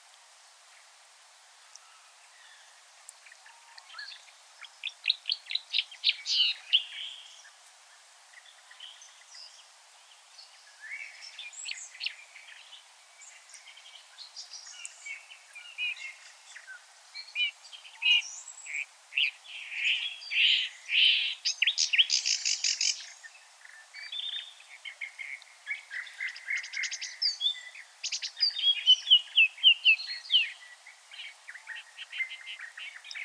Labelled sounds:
Marsh Warbler (Acrocephalus palustris)
- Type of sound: song